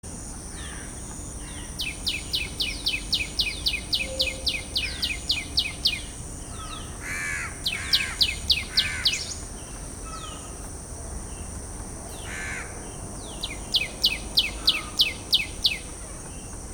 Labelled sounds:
Common Tailorbird (Orthotomus sutorius)
- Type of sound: song
- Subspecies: guzuratus
- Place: Bardez (near Calangute), North Goa, Goa, India
- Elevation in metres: 10
- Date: 2014-11-13 09:00